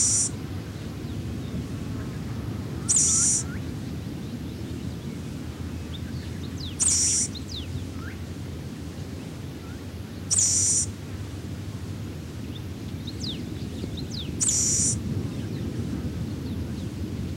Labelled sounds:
Crimson-breasted Finch (Rhodospingus cruentus)
- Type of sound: song